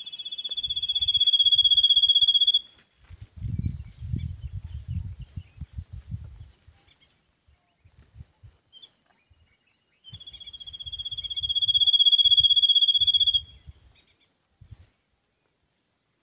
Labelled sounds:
Trilling Cisticola (Cisticola woosnami)